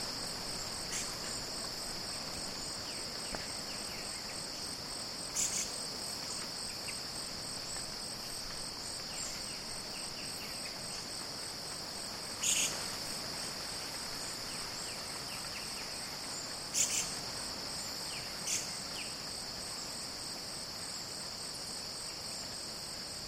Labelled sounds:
Northern Golden Bulbul (Hypsipetes longirostris)
- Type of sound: call
- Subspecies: chloris
- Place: Jalan Logging Besar, East Morotai, Morotai Island, North Maluku, Indonesia
- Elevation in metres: 800
- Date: 2014-07-07 08:34
- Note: Calls from birds feeding in a small fruiting tree at the edge of an old logging track (edge of logged / primary forest)